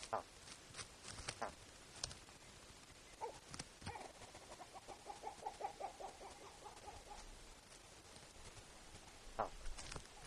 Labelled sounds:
Willow Ptarmigan (Lagopus lagopus)
- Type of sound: call